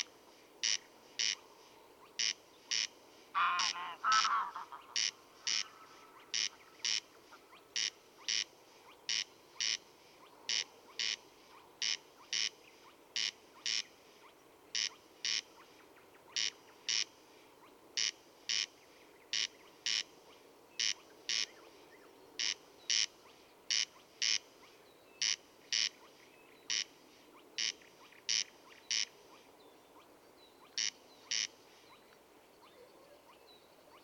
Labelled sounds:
Corn Crake (Crex crex)
- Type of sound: song